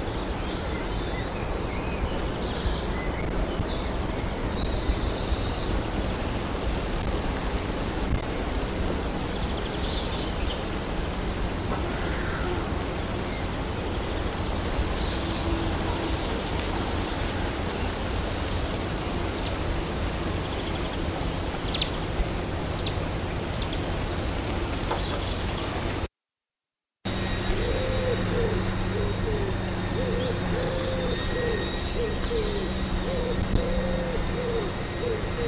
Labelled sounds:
Common Firecrest (Regulus ignicapilla)